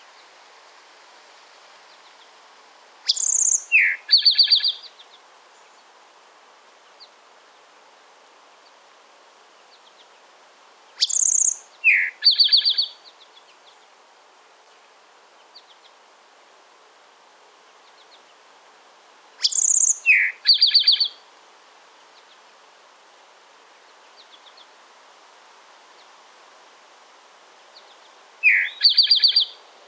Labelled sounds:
Eastern Towhee (Pipilo erythrophthalmus)